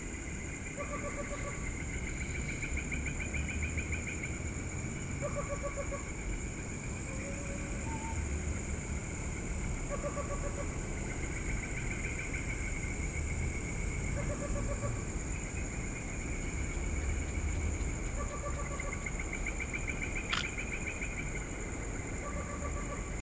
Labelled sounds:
Red-legged Crake (Rallina fasciata)
- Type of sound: song
- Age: adult
- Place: Stapok area of Batu Kawa, Bahagian Kuching, Sarawak, Malaysia
- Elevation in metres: 20
- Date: 2019-12-03 20:53
- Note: Bird was calling from dense undergrowth at night